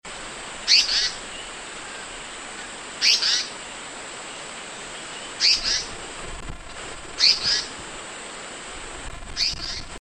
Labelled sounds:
African Paradise Flycatcher (Terpsiphone viridis)
- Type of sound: Call
- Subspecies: plumbeiceps
- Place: Mahango Game Park, Namibia
- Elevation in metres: 1000
- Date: 2009-11-21 8:09